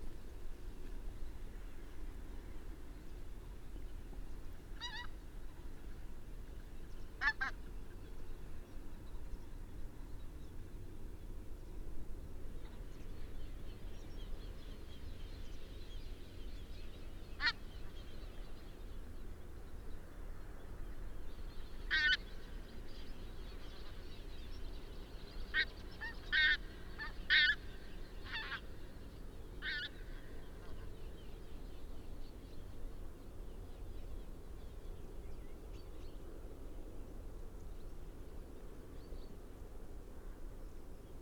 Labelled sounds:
Pink-footed Goose (Anser brachyrhynchus)